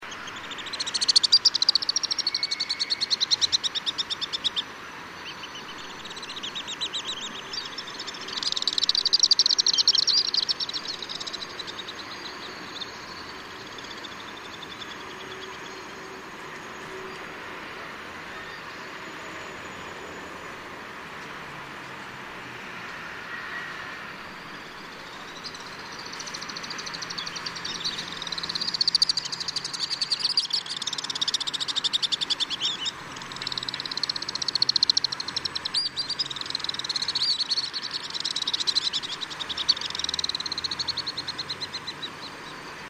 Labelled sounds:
Alpine Swift (Tachymarptis melba)
- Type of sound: flight call, song
- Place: Esparreguera, Catalonia, Spain
- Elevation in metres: 240
- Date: 2015-10-04 19:43